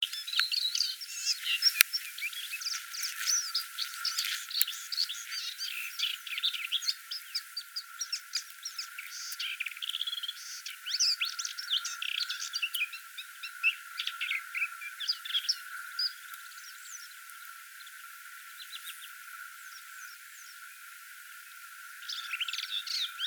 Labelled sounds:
Paddyfield Warbler (Acrocephalus agricola)
- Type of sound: song
- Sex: male
- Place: Kazaly District, Kyzylorda Province, Kazakhstan
- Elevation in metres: 60
- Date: 2014-05-16 05:30